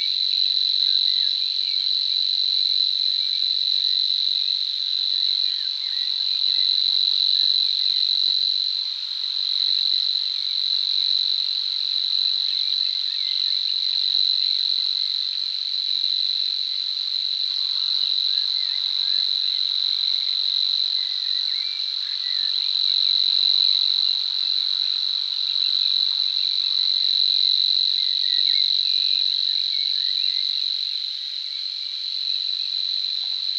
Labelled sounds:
Savi's Warbler (Locustella luscinioides)
- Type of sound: song